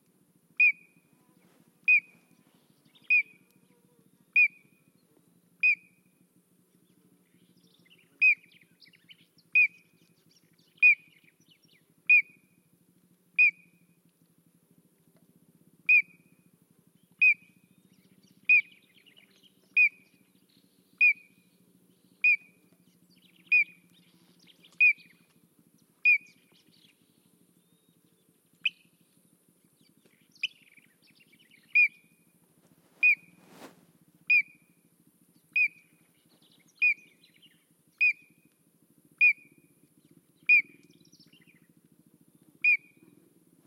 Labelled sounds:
Collared Crescentchest (Melanopareia torquata)
- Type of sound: call